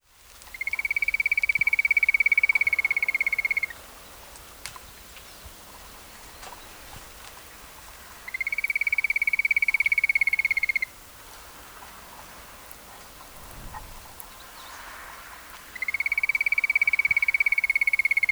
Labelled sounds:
Olive-crowned Crescentchest (Melanopareia maximiliani)
- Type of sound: song
- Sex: male
- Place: Cuesta del Obispo, Salta, Argentina
- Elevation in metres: 3000
- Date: 2018-12-02 14:00
- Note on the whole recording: The location is estimated